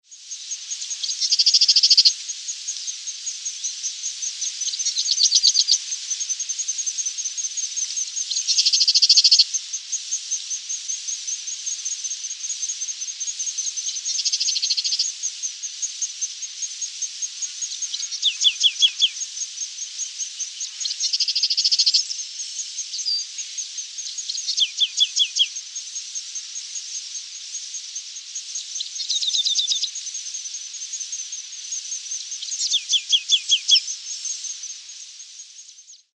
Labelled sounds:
Grass Wren (Cistothorus platensis)
- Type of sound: song
- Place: Saladillo-Meridiano Road, Buenos Aires, Argentina
- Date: 2005-12-05